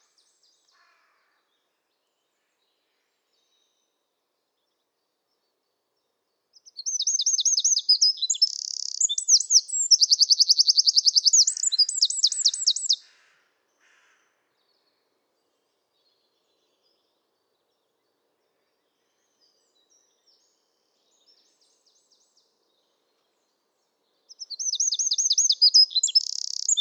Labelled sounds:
Eurasian Wren (Troglodytes troglodytes)
- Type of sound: song